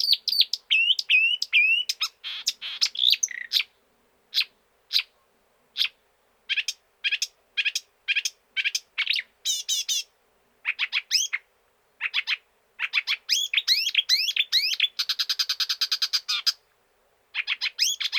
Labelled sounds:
Marsh Warbler (Acrocephalus palustris)
- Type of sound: song